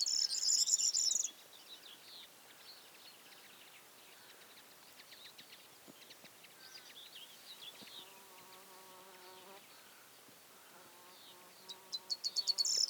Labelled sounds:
Corn Bunting (Emberiza calandra)
- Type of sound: song